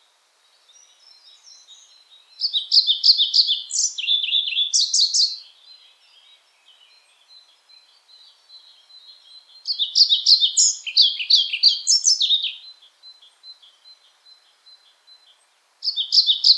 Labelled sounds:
European Pied Flycatcher (Ficedula hypoleuca)
- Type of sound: song